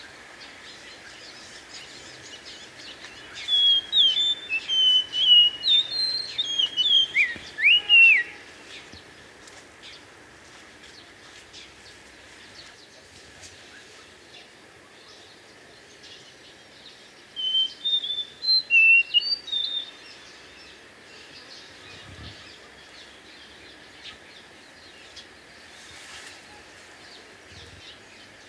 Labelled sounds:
Blue Whistling Thrush (Myophonus caeruleus)
- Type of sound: song